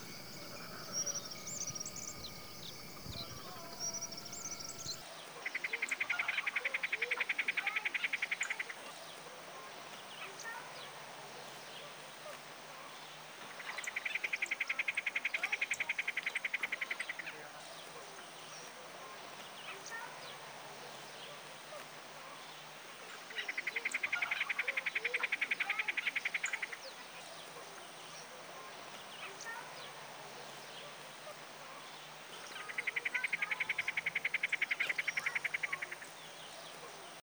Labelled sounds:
South American Snipe (Gallinago paraguaiae)
- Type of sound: call